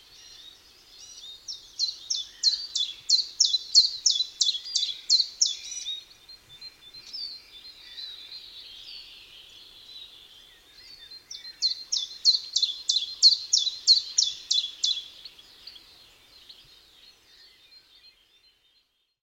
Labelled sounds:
Common Chiffchaff (Phylloscopus collybita)
- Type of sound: song